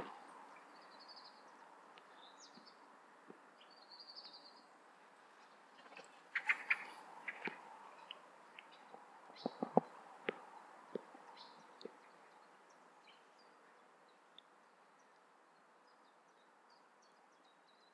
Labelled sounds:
Black Redstart (Phoenicurus ochruros)
- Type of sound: song